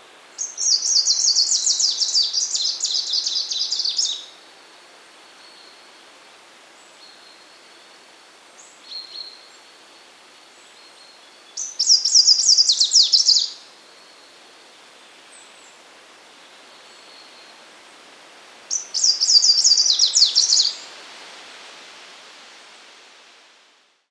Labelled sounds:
Greenish Warbler (Phylloscopus trochiloides)
- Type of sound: song